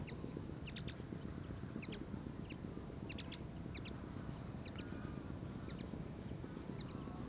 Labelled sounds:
Common Linnet (Linaria cannabina)
- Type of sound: flight call
- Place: Wijk bij Duurstede, Wijk bij Duurstede, Utrecht, Netherlands
- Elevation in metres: 4
- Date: 2021-10-09 12:38